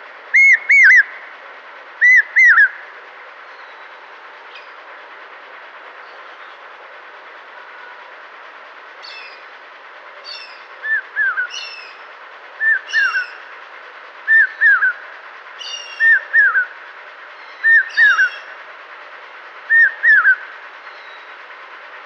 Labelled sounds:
Common Hawk-Cuckoo (Hierococcyx varius)
- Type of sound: song